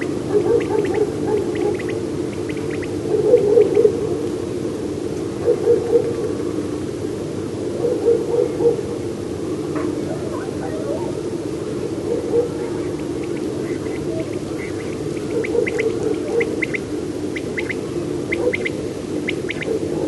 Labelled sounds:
Common Quail (Coturnix coturnix)